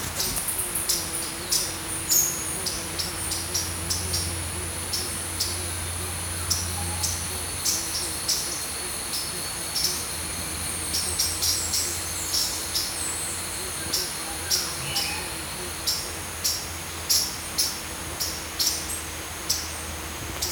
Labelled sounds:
Dusky-faced Tanager (Mitrospingus cassinii)
- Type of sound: call
- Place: Sonsón, Antioquia, Colombia
- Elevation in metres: 300
- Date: 2016-10-21 14:09